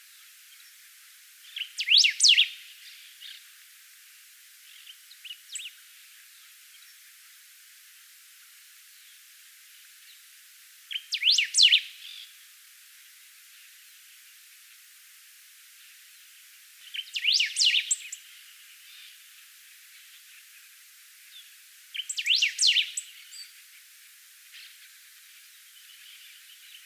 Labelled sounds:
Golden-billed Saltator (Saltator aurantiirostris)
- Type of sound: song
- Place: José de la Quintana, Santa María, Córdoba, Argentina
- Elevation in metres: 500
- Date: 2023-07-29 09:30